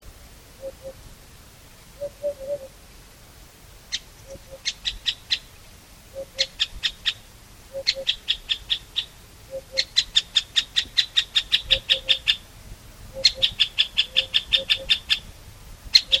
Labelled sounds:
Middle Spotted Woodpecker (Dendrocoptes medius)
- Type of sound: alarm call
- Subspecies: medius
- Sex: female
- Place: Belchovi nivi, Strelcha, Pazardzhik Province, Bulgaria
- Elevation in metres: 600
- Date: 2015-06-03 13:49